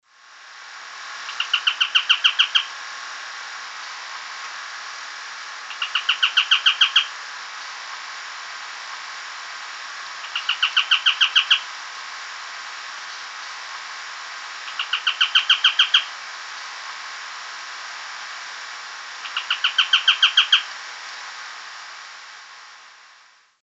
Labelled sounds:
Ochre-flanked Tapaculo (Eugralla paradoxa)
- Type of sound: song
- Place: PN Lago Puelo, Chubut, Argentina
- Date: 1999-02-22